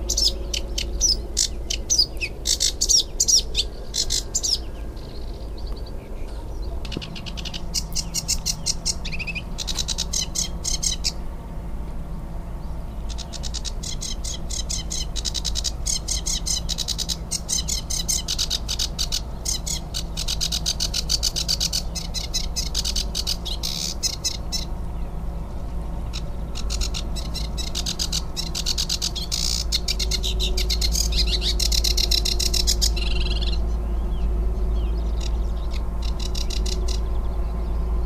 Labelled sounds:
Sedge Warbler (Acrocephalus schoenobaenus)
- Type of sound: song